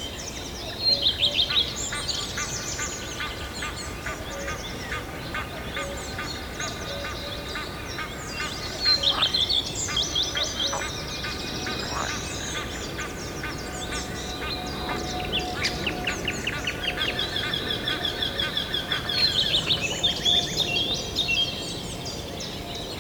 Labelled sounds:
Eurasian Wryneck (Jynx torquilla)
- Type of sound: song